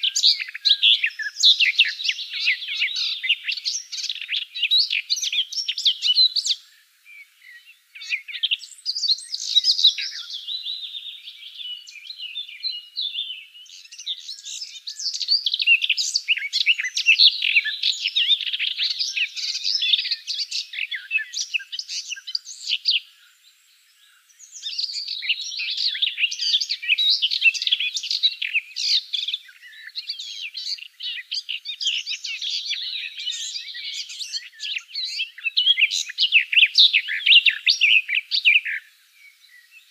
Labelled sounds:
Garden Warbler (Sylvia borin)
- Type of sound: song